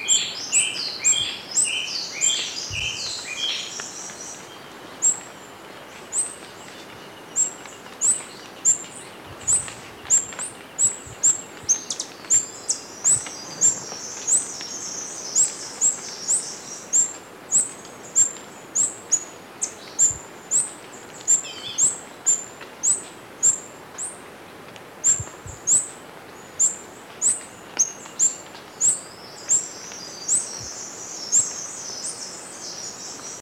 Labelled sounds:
White-throated Daggerbill (Schistes albogularis)
- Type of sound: song